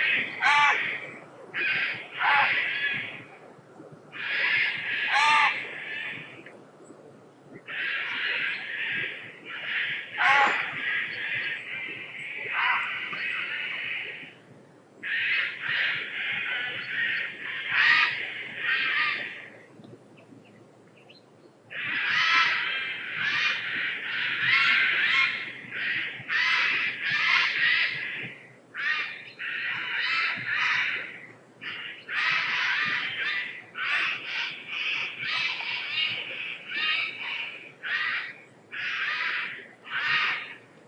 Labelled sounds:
Eurasian Jay (Garrulus glandarius)
- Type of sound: alarm call